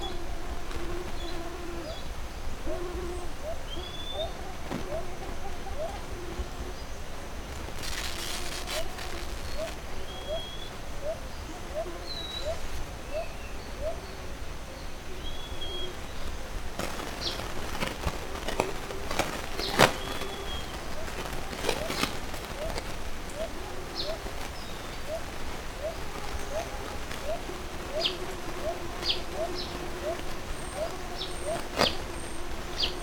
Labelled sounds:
Plain-breasted Ground Dove (Columbina minuta)
- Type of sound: song
- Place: Itapiranga, Amazonas, Brazil
- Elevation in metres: 10
- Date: 2016-07-02 07:30